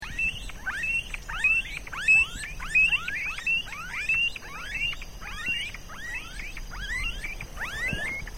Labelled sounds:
Smooth-billed Ani (Crotophaga ani)
- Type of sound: flight call
- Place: Palmasola, Santa Cruz, Santa Cruz, Bolivia
- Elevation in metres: 400
- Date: 1994-03-02 8:00
- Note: From 18 seconds